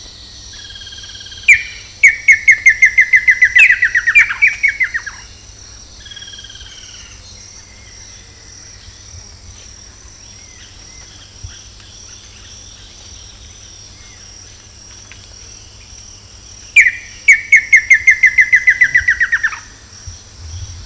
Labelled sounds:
White-lined Antbird (Myrmoborus lophotes)
- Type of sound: song
- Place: Cocha Cashu Biological Station, Manu National Park, Peru
- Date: 2001-09-21
- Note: series of two loudsongs by a pair. Habitat: Evergreen lowland forest, Flood plain forest. Ref: CC10A96